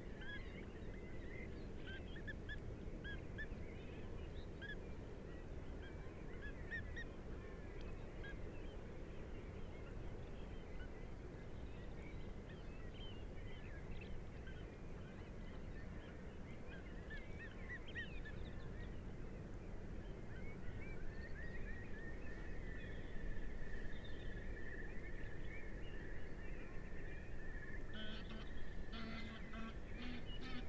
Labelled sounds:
Eurasian Curlew (Numenius arquata)